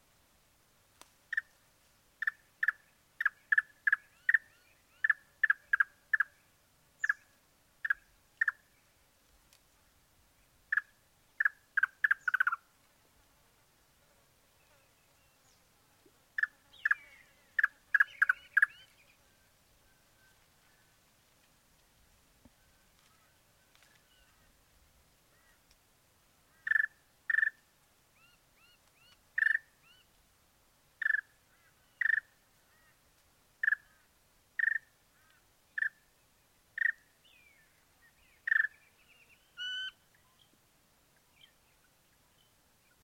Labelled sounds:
Singing Honeyeater (Gavicalis virescens)
- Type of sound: call